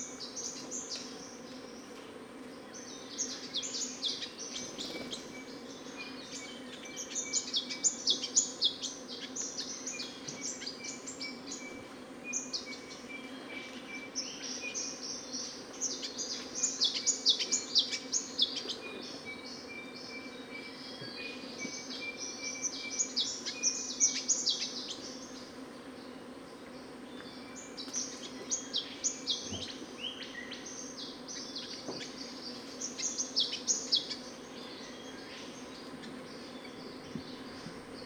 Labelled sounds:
Brown Gerygone (Gerygone mouki)
- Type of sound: call